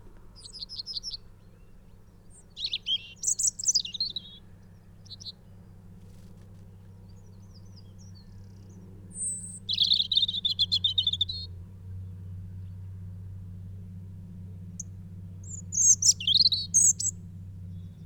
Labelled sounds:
European Robin (Erithacus rubecula)
- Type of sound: song
- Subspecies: melophilus
- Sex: male
- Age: adult
- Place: Ryedale District (near West Lutton), North Yorkshire, England, United Kingdom
- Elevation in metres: 90
- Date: 2023-02-12 07:02